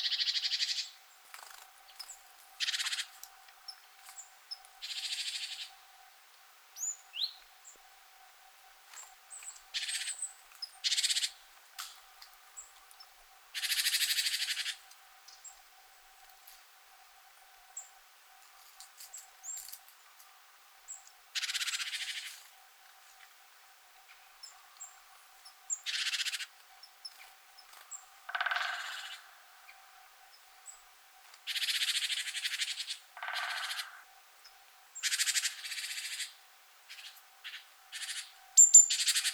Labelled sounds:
Great Tit (Parus major)